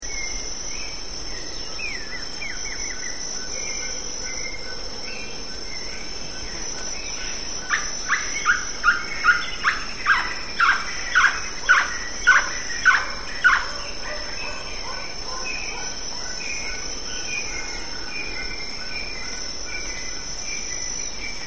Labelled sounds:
Ferruginous Pygmy Owl (Glaucidium brasilianum)
- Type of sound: song
- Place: Guus Knijnenburg's Farm, Santa Cruz, Bolivia
- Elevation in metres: 275
- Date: 1994-02-16 5:50